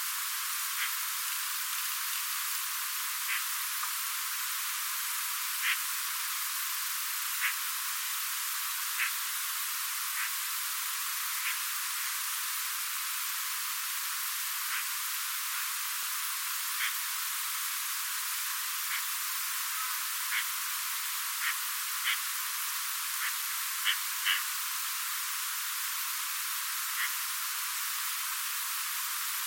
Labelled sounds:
Eurasian Magpie (Pica pica)
- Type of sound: call